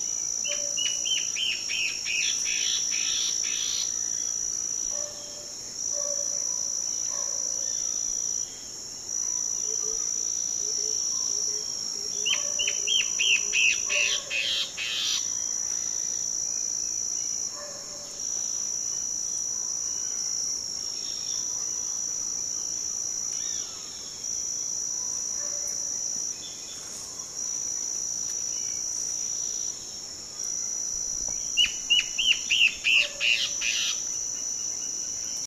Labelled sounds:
Peruvian Warbling Antbird (Hypocnemis peruviana)
- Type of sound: song